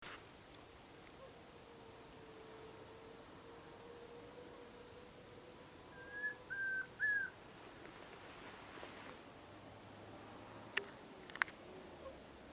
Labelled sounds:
Chestnut-crowned Antpitta (Grallaria ruficapilla)
- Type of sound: song
- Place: Reserva Ecologica Quinza Sopó, Cundinamarca, Colombia
- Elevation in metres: 3100
- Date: 2015-01-10 07:30